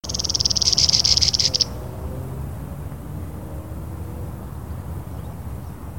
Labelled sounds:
Karoo Prinia (Prinia maculosa)
- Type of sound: call
- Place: Stellenbosch, Cape Winelands, Western Cape, South Africa
- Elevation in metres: 130
- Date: 2016-01-27 08:30